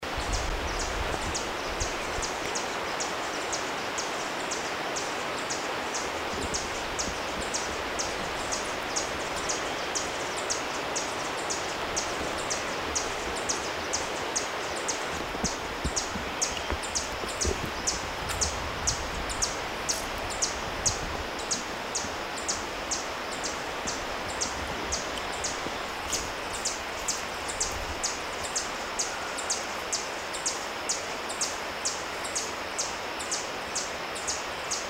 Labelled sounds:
Lesser Violetear (Colibri cyanotus)
- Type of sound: call
- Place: Sevegre Lodge, San Gerardo de Dota, Costa Rica
- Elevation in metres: 2200
- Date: 2014-01-19 07:30